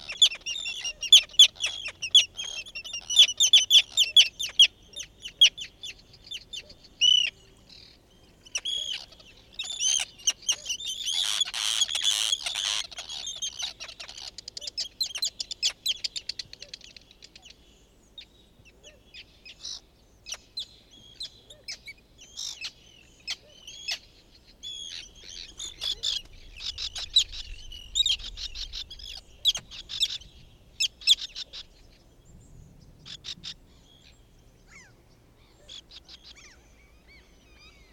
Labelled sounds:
Arctic Tern (Sterna paradisaea)